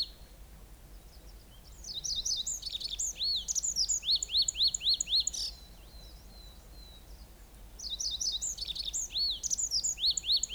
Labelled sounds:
Olive-backed Pipit (Anthus hodgsoni)
- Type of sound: song